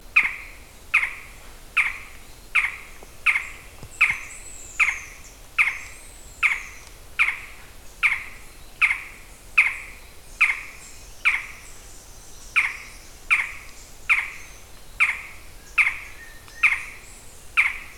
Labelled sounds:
Long-tailed Tapaculo (Scytalopus micropterus)
- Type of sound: song
- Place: San Isidro lodge, Napo, Ecuador
- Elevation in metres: 1800
- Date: 2006-02-22 06:30
- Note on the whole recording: ID certainty 100%. (Archiv. tape 194 side B track 8 seq. A)